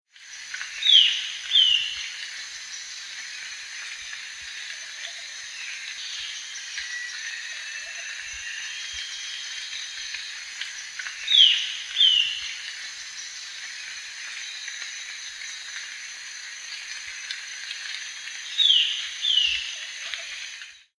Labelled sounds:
Ringed Antpipit (Corythopis torquatus)